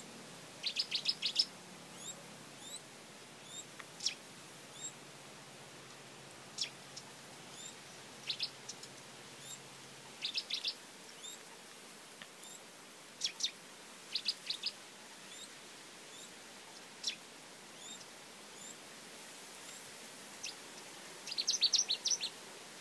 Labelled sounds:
Cetti's Warbler (Cettia cetti)